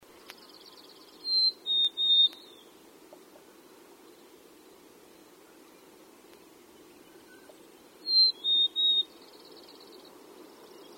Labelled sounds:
Mountain Chickadee (Poecile gambeli)
- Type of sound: song
- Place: Antelope Valley, Sierra County, California, United States
- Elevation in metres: 1500
- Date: 2000-06-13 09:01